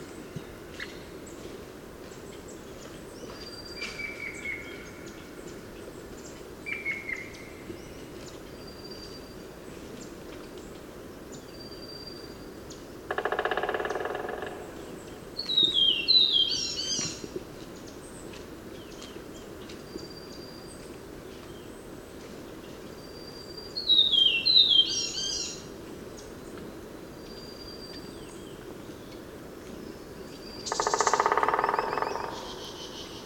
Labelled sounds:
Grey-headed Woodpecker (Picus canus)
- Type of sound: call, drumming
- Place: Zhongzhiguan Trail, Taiwan
- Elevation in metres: 2300
- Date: 2020-04-14 04:30